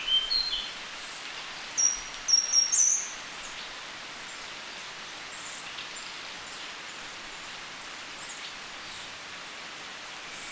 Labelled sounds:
Short-toed Treecreeper (Certhia brachydactyla)
- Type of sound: song